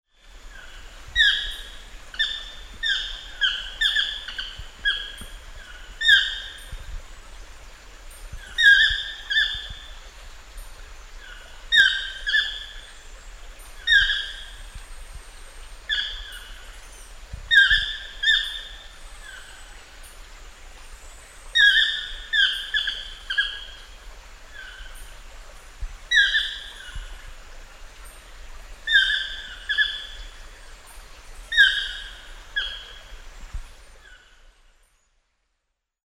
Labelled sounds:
Yellow-throated Toucan (Ramphastos ambiguus)
- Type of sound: song
- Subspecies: swainsonii
- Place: Provincia de Puntarenas, Costa Rica
- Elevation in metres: 140
- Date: 2018-07-21 10:55